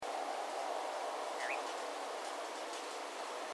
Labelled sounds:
European Nightjar (Caprimulgus europaeus)
- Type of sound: call, flight call, nocturnal flight call
- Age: adult
- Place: Mortel, Mook en Middelaar, Limburg, Netherlands
- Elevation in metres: 20
- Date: 2020-05-30 23:49